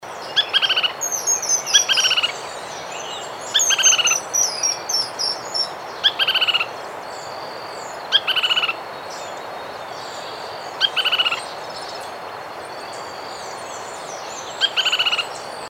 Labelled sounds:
Dark-breasted Spinetail (Synallaxis albigularis)
- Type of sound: song
- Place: Old Loja-Zamora road, Zamora-Chinchipe, Ecuador
- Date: 2009-02-17